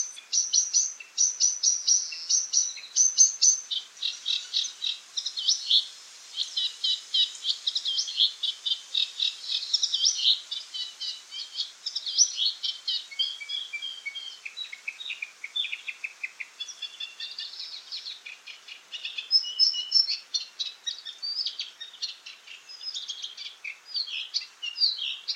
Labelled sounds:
Eurasian Reed Warbler (Acrocephalus scirpaceus)
- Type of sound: song